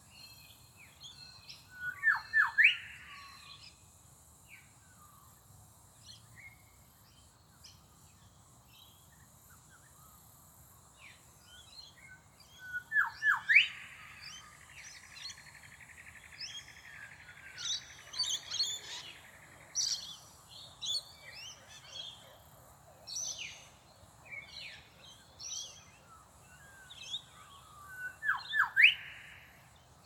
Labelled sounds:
Grey Shrikethrush (Colluricincla harmonica)